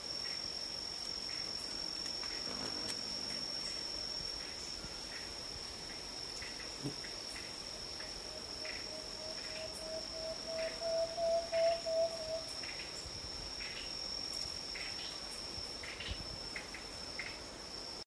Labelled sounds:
Plain-backed Antpitta (Grallaria haplonota)
- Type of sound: song